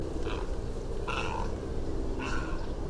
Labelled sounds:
Great Egret (Ardea alba)
- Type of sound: alarm call, flight call
- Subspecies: egretta
- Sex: female
- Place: Mx, Distrito Federal, Xochimilco, Mexico
- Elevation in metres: 2200
- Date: 2015-11-14 10:30